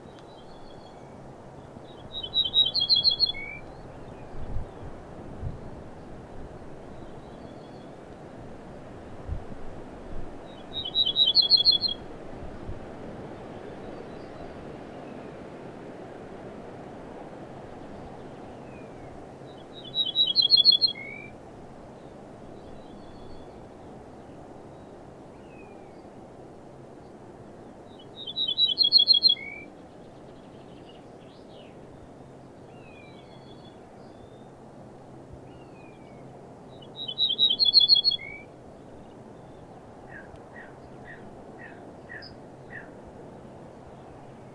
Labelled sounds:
Ortolan Bunting (Emberiza hortulana)
- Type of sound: song
- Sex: male
- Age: adult
- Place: Nienburg/Weser (near Stolzenau), Detmold, Lower Saxony, Germany
- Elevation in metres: 30
- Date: 2023-04-25 13:56